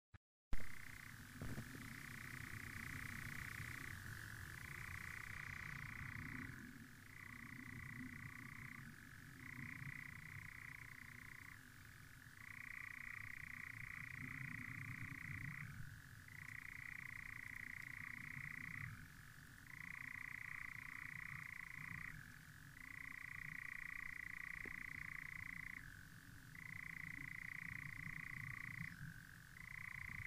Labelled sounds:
European Nightjar (Caprimulgus europaeus)
- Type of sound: song
- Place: Brandenburg (near Nuthe-Urstromtal), Brandenburg, Germany
- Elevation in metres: 90
- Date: 2017-05-22 21:30